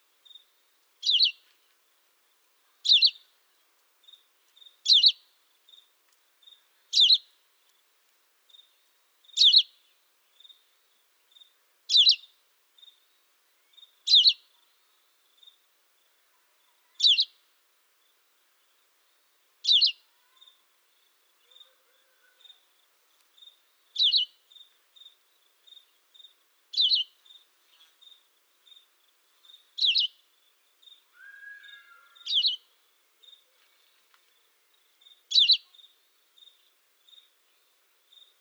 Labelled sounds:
Painted Whitestart (Myioborus pictus)
- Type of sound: vesper calling